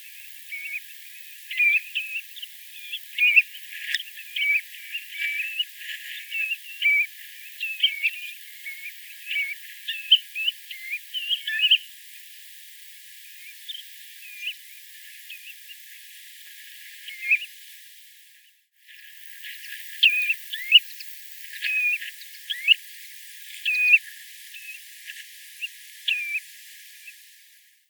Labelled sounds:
Common Ringed Plover (Charadrius hiaticula)
- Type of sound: flight call